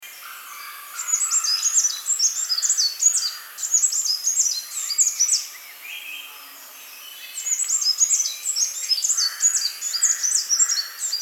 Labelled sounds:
Crimson-backed Sunbird (Leptocoma minima)
- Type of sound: song
- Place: Thattekad Bird Sanctuary--Urulanthanni, Idukki County, Kerala, India
- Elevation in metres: 60
- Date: 2016-02-01 11:42